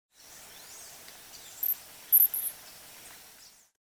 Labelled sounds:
Black Jacobin (Florisuga fusca)
- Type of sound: call
- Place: Praia do Felix, Ubatuba, Sao Paulo, Brazil
- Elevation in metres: 12
- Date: 2004-02-16